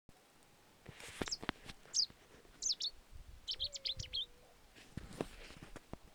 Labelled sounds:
Cetti's Warbler (Cettia cetti)
- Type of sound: song
- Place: Arrondissement de Saint-Brieuc (near Île-de-Bréhat), Côtes-d'Armor, Brittany, France
- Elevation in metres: 10
- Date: 2023-08-16 14:30